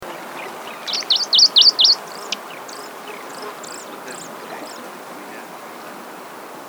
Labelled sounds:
Dusky Warbler (Phylloscopus fuscatus)
- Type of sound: call, song
- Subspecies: robustus
- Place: between Baxi and Jiuzhaigou, Sichuan. [Exact coordinates not determined], China
- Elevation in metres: 3200
- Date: 2013-06-04 09:40
- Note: robustus and weigoldi (now part of Phylloscopus fuligiventer) could conceivably both be in this part of Sichuan and the songs and calls are very similar, as well as appearance. This bird, however, had pale legs, which should rule out weigoldi. The very quiet series of scratchy notes in the middle of this track, immediately after the main song phrase, are almost certainly the Dusky Warbler. Dusky Warblers in NE China also make these quiet vocalisations whilst singing. [The exact location where the recording was made requires confirmation - should be possible in 2014]